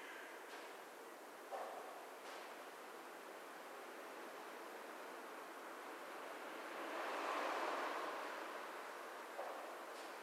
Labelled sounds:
Hooded Crow (Corvus cornix)